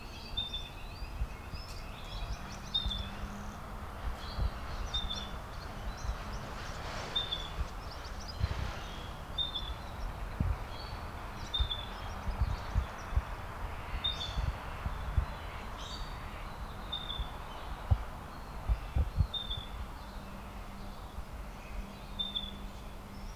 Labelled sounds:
Spotted Pardalote (Pardalotus punctatus)
- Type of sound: call
- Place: Witches Falls, Tamborine NP Qld, Australia
- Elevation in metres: 440
- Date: 2023-10-01 07:00